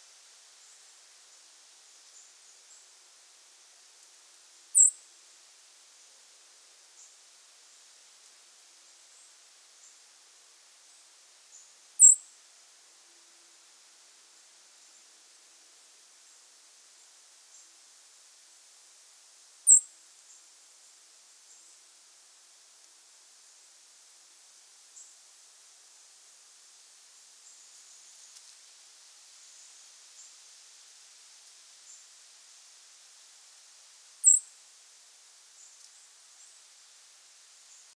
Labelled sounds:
White-throated Sparrow (Zonotrichia albicollis)
- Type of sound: flight call